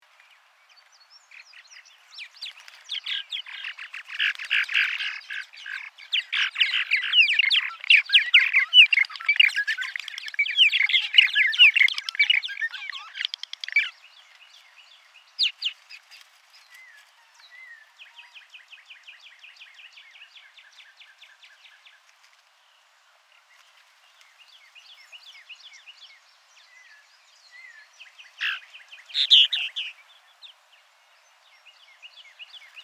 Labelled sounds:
Purple Martin (Progne subis)
- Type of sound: call, song
- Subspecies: subis
- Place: Headquarters, White River NWR, Arkansas Co., Arkansas, United States
- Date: 2009-04-27 10:00